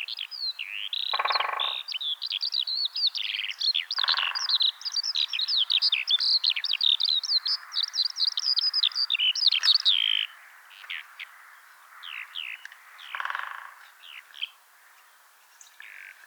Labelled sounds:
Eurasian Skylark (Alauda arvensis)